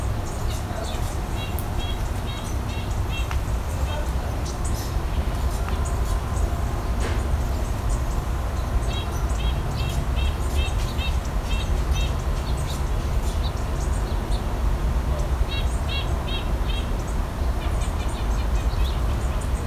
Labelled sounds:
Red-breasted Nuthatch (Sitta canadensis)
- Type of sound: call
- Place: Los Angeles, Los Angeles County, California, United States
- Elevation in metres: 190
- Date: 2023-11-06 08:00